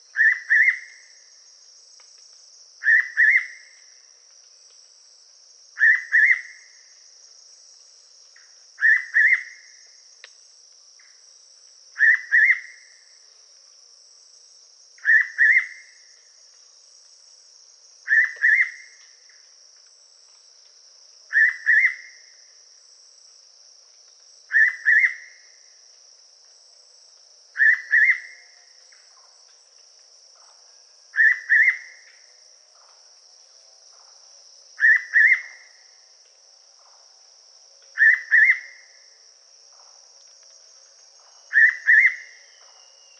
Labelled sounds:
Hooded Pitta (Pitta sordida)
- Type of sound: song
- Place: Kota Waisai, Kabupaten Raja Ampat, Papua Barat, Indonesia
- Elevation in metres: 30
- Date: 2017-09-06 10:00